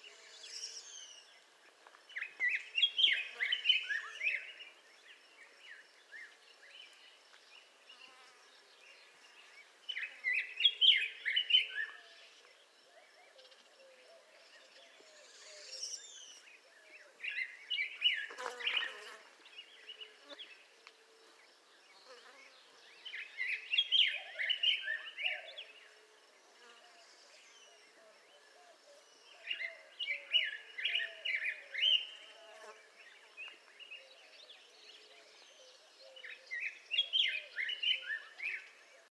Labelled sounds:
Yellow Grosbeak (Pheucticus chrysopeplus)
- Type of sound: song